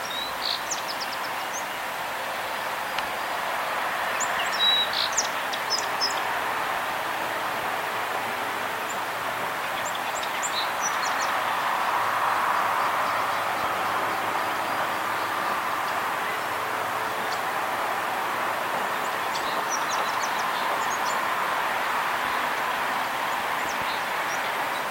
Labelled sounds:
Song Sparrow (Melospiza melodia)
- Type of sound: song